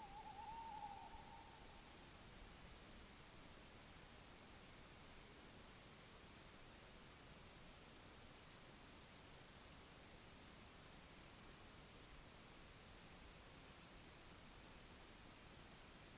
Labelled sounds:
Tawny Owl (Strix aluco)
- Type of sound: song